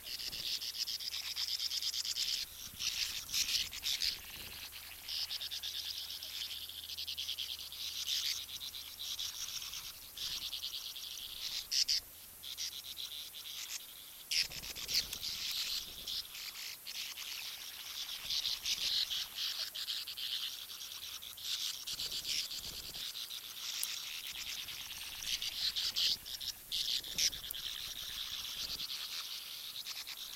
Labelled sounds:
Sand Martin (Riparia riparia)